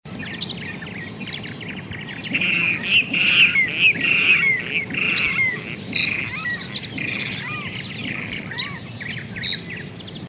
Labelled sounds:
Water Rail (Rallus aquaticus)
- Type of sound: 'pig scream'
- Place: Porsemosen, Denmark
- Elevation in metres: 10
- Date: 1982-05-14